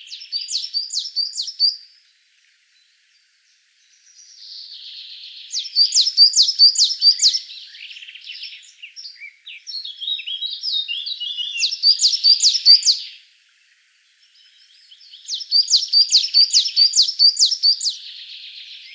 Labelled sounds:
Coal Tit (Periparus ater)
- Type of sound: song